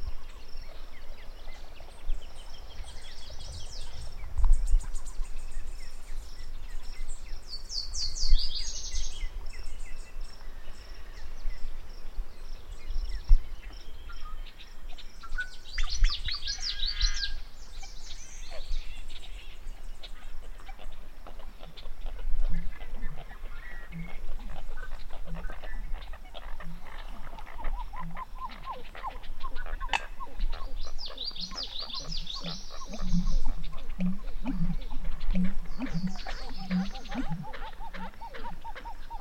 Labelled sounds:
American Bittern (Botaurus lentiginosus)
- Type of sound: song